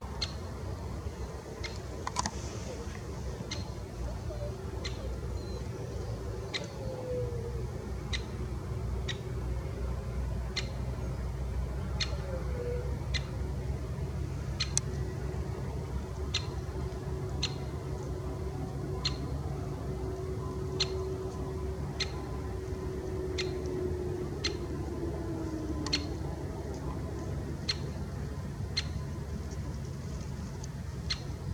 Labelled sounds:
Great Spotted Woodpecker (Dendrocopos major)
- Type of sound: song
- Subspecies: numidus
- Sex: male
- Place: Djebel Ouahch, Constantine, Wilaya de Constantine, Algeria
- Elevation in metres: 950
- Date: 2018-12-19 16:00